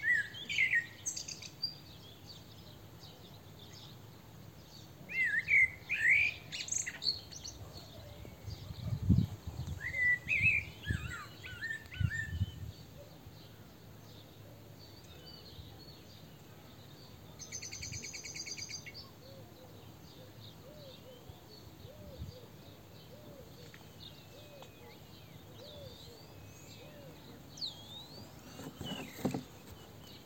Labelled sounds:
Common Blackbird (Turdus merula)
- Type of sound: song